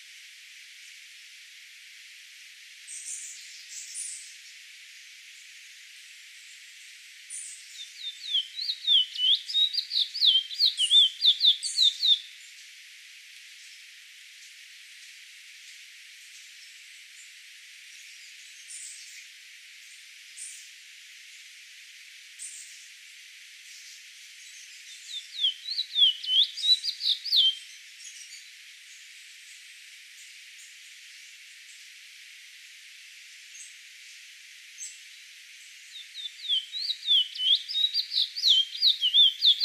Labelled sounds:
Chestnut-bellied Seed Finch (Sporophila angolensis)
- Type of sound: song